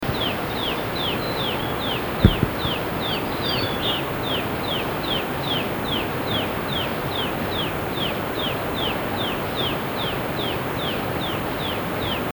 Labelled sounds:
Little Spiderhunter (Arachnothera longirostra)
- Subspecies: prillwitzi
- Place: Gunung Gede National Park, Java, Indonesia
- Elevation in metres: 1500